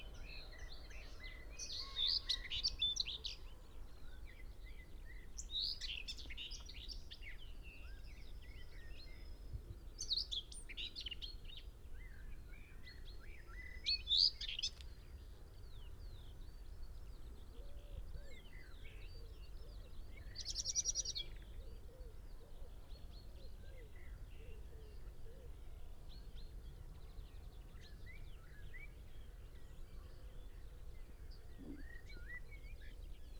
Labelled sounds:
Common Whitethroat (Curruca communis)
- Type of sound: song
- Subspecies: communis
- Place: Ryedale District (near West Lutton), North Yorkshire, England, United Kingdom
- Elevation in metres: 130
- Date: 2022-04-19 06:55